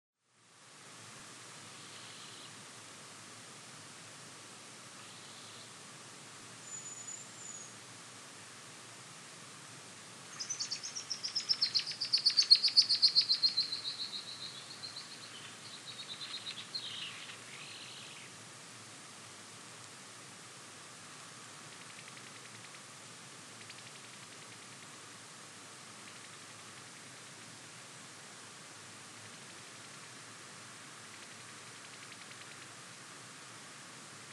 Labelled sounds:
Hazel Grouse (Tetrastes bonasia)
- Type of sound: alarm call, flight call, song
- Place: Östervåla area, Uppland, Sweden
- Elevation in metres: 60
- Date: 2013-03-23 12:25